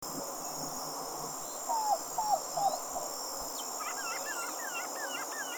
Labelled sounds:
Dark-billed Cuckoo (Coccyzus melacoryphus)
- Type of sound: song
- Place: Porto Seguro, Bahia, Brazil
- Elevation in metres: 80
- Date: 2017-05-16 07:00
- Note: FCF2101 - Fonoteca Casa da Floresta